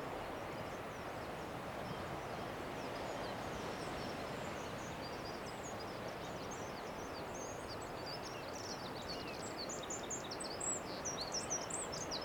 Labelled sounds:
Eurasian Wren (Troglodytes troglodytes)
- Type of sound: song